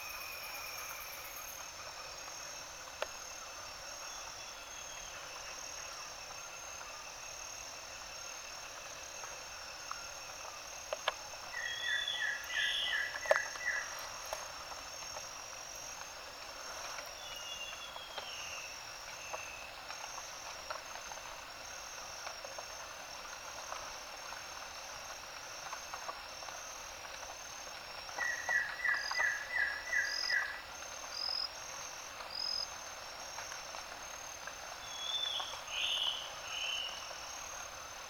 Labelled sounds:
Black-spotted Bare-eye (Phlegopsis nigromaculata)
- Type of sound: song